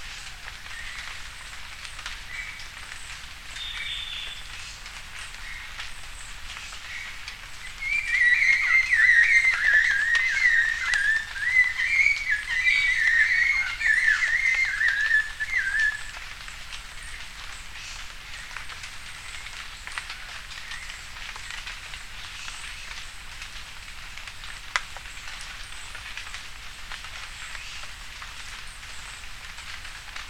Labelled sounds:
Blue-bellied Parrot (Triclaria malachitacea)
- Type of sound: call